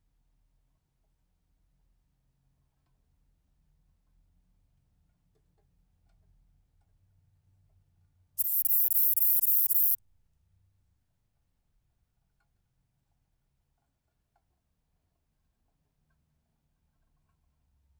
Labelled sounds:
Apennine Saddle Bush-cricket (Ephippiger perforatus)
- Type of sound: calling song